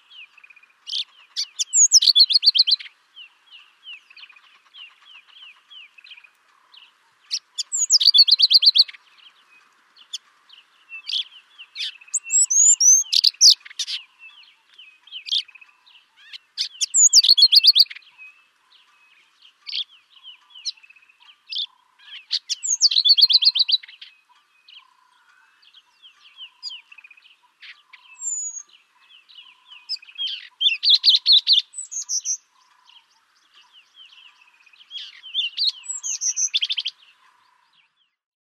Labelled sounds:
Sabota Lark (Calendulauda sabota)